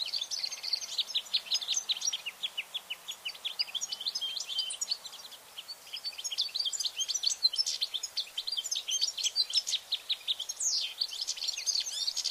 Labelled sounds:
European Goldfinch (Carduelis carduelis)